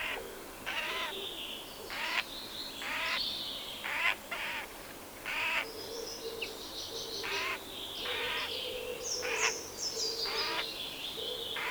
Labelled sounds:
Eurasian Jay (Garrulus glandarius)
- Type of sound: call